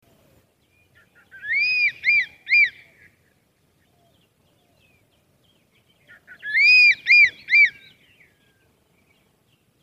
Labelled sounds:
Crested Serpent Eagle (Spilornis cheela)
- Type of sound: flight call
- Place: Pale-Velsao, Goa, India
- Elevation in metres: 10
- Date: 2014-06-29 08:30
- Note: Soaring